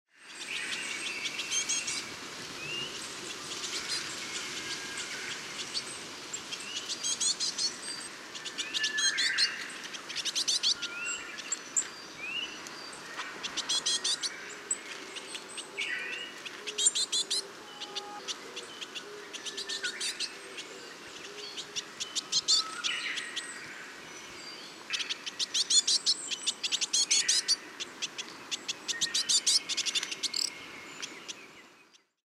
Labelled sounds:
Coal Tit (Periparus ater)
- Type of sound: call
- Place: Oketo Lake forest, Hokkaido, Japan
- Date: 2015-06-02 7:00
- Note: Begging call